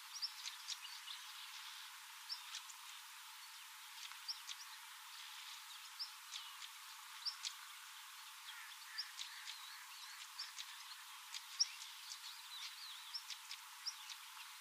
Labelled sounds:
European Stonechat (Saxicola rubicola)